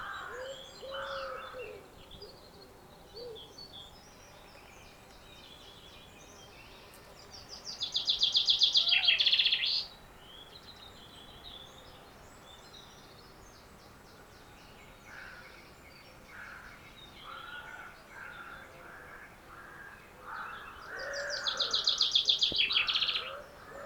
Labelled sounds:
Common Chaffinch (Fringilla coelebs)
- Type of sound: song